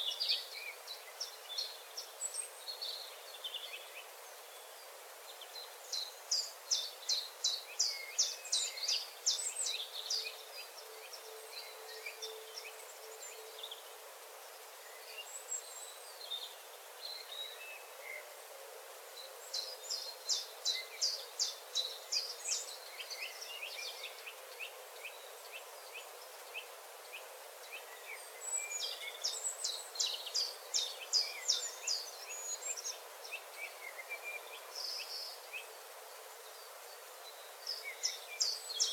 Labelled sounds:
European Robin (Erithacus rubecula)